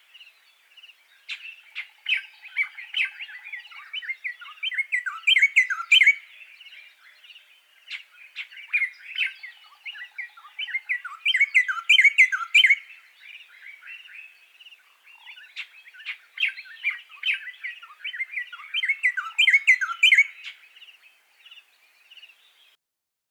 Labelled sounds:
White-browed Robin-Chat (Cossypha heuglini)